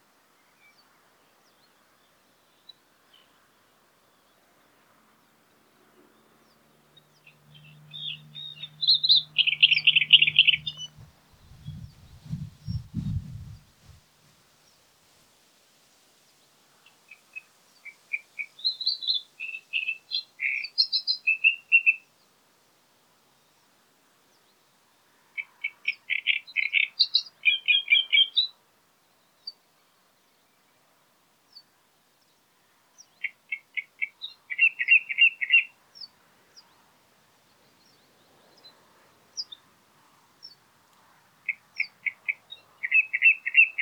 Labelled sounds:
Great Reed Warbler (Acrocephalus arundinaceus)
- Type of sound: song